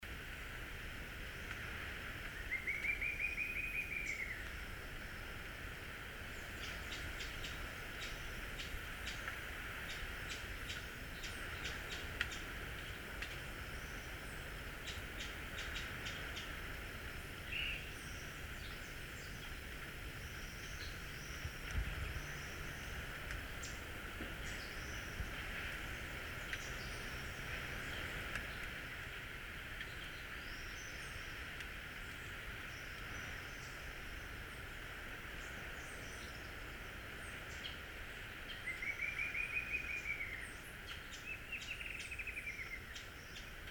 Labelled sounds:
Rufous-margined Antwren (Herpsilochmus rufimarginatus)
- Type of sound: song
- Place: Praia do Felix, Ubatuba, Sao Paulo, Brazil
- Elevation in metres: 2
- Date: 2004-02-17 08:00